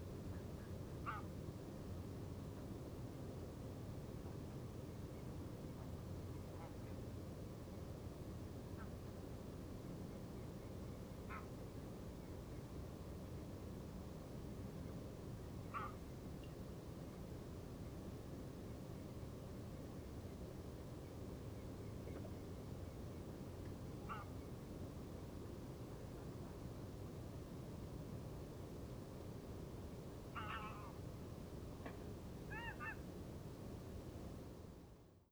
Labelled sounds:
Greylag Goose (Anser anser)